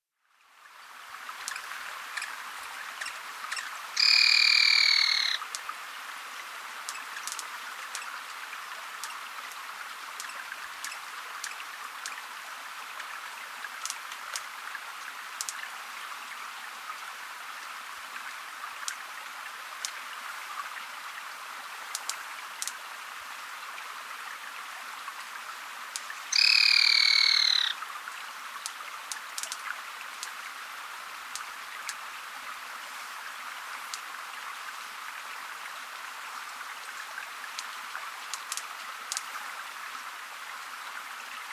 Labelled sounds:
Rufous-headed Pygmy Tyrant (Pseudotriccus ruficeps)
- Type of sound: song
- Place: Abra Barra Negro, Amazonas, Peru
- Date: 2008-01-07 09:45
- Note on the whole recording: ID certainty 100%. (Archiv. tape 527 side A track 56 seq. A)